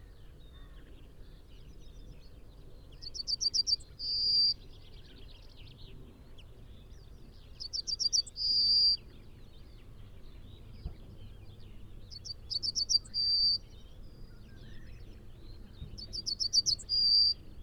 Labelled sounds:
Yellowhammer (Emberiza citrinella)
- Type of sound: song